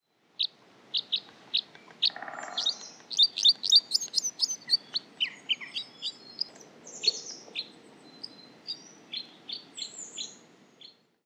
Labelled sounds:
Red Crossbill (Loxia curvirostra)
- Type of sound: flight call, song
- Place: Umeå stad, Västerbottens län, Sweden
- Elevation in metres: 10
- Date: 2024-03-17 07:00
- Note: SNR 47dB (ISO/ITU). Call type N4/C